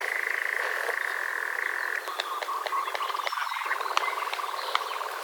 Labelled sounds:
European Nightjar (Caprimulgus europaeus)
- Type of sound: flight call, song
- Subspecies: europaeus
- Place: Nemunas Delta area, Lithuania
- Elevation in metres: 0
- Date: 2015-05-21 22:20
- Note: end of a strophe with bird taking off while singing with reduced speed and with wing flapping